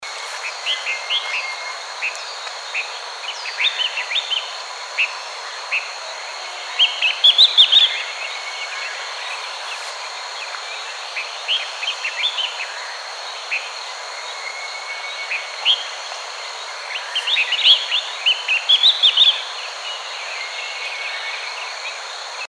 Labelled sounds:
Collared Finchbill (Spizixos semitorques)
- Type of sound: song
- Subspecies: cinereicapillus
- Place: Heping District, Taichung City, Taiwan
- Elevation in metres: 800
- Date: 2014-05-08 10:35